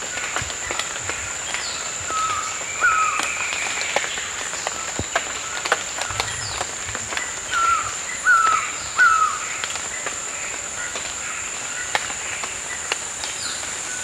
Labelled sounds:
Black-throated Trogon (Trogon rufus)
- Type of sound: song